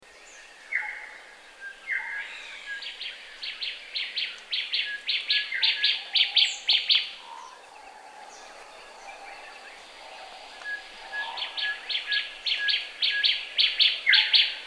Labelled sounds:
Evergreen Forest Warbler (Bradypterus lopezi)
- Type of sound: song
- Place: Malawi - Luwawa Forest Lodge area, Mzimba, Northern Region, Malawi
- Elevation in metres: 1600
- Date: 2015-11-28 07:08